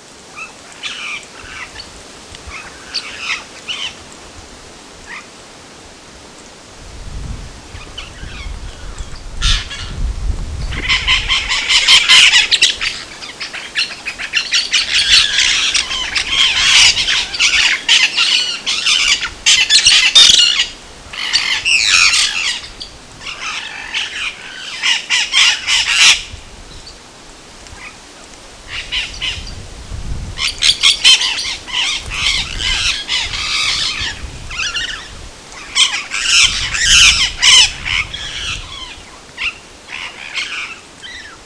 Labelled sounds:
White-fronted Amazon (Amazona albifrons)
- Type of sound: call